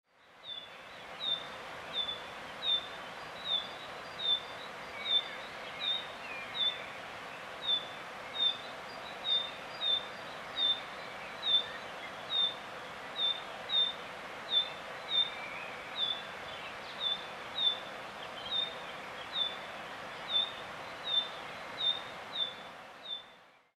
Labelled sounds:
Blue Rock Thrush (Monticola solitarius)
- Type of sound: alarm call
- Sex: male
- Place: Airole, Provincia di Imperia, Liguria, Italy
- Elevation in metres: 150
- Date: 2013-05-27 12:00
- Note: On the church